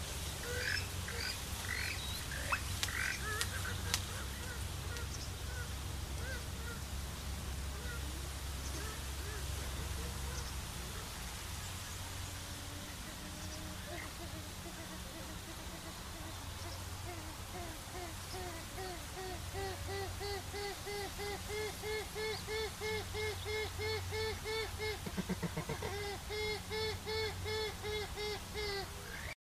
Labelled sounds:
Western Swamphen (Porphyrio porphyrio)
- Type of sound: call